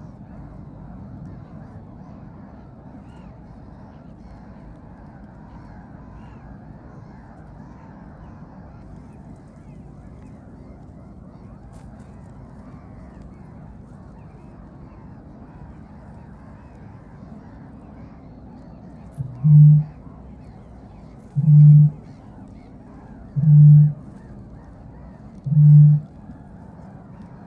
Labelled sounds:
Eurasian Bittern (Botaurus stellaris)
- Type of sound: song